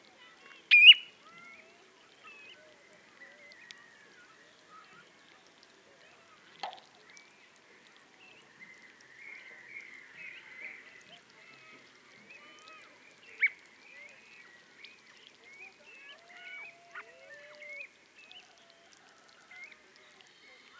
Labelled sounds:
Common Ringed Plover (Charadrius hiaticula)
- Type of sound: alarm call, call, flight call, song
- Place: Dragey-Ronthon, Manche, Normandy, France
- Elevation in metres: 10
- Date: 2019-08-24 22:00